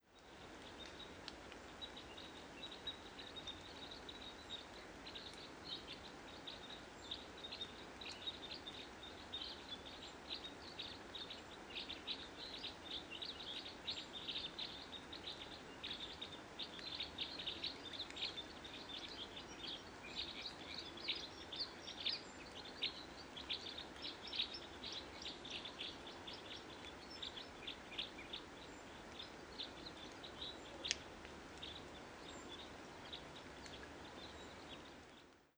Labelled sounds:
Red Crossbill (Loxia curvirostra)
- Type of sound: flight call
- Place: Häggnäs, Vindeln Municipality, Västerbottens län, Sweden
- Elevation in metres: 130
- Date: 2021-10-10 12:00